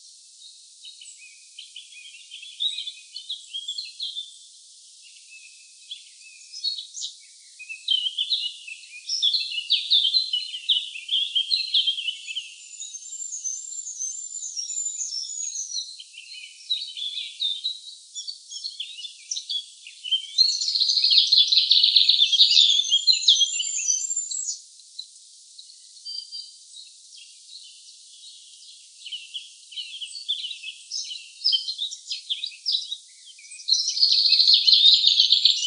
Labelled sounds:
Goldcrest (Regulus regulus)
- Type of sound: song